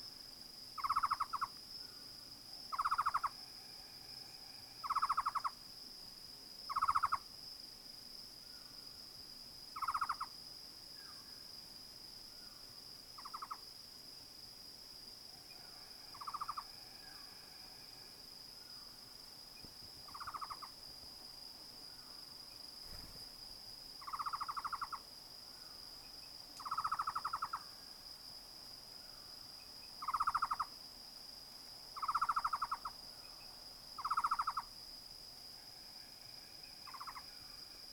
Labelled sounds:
Tepui Antpitta (Myrmothera simplex)
- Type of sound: call